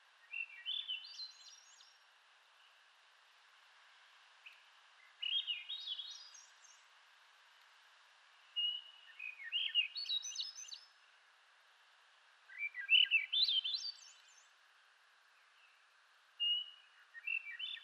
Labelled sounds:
Swainson's Thrush (Catharus ustulatus)